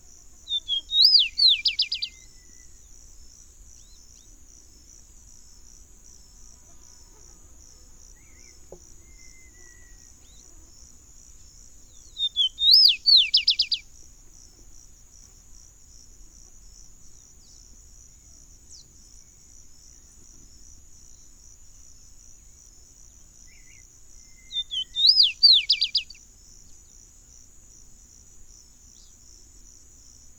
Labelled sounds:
Rufous-collared Sparrow (Zonotrichia capensis)
- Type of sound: song